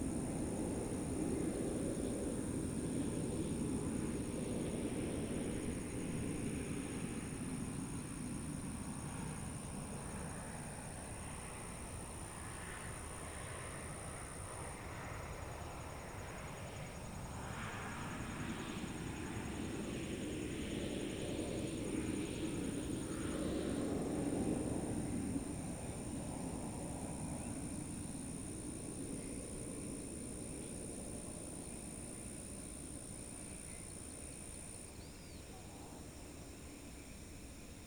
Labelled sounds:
White-tailed Nightjar (Hydropsalis cayennensis)
- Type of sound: call, song
- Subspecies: cayennensis
- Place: Matoury, Montsinery-Tonnegrande, Arrondissement of Cayenne, French Guiana
- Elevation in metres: 0
- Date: 2021-03-29 20:30